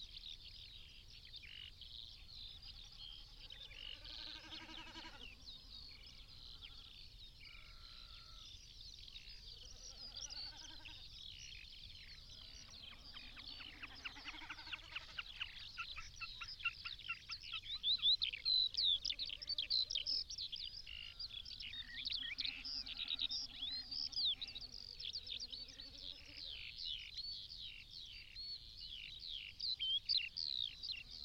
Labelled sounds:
Common Snipe (Gallinago gallinago)